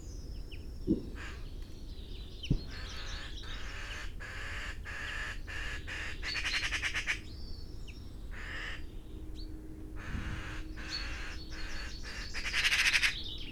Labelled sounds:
Eurasian Magpie (Pica pica)